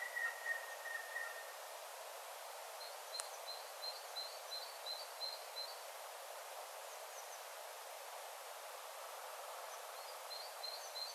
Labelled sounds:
Grey-headed Woodpecker (Picus canus)
- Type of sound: song